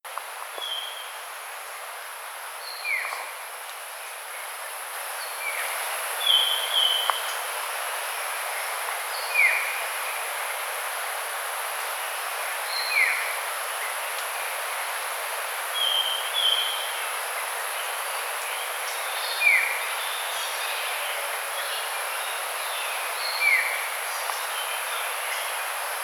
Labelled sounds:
Waller's Starling (Onychognathus walleri)
- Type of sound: song
- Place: Vikongwa camp and general area, Ndundulu, Udzungwa Mts, Tanzania
- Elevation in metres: 1400
- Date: 2018-11-04 08:18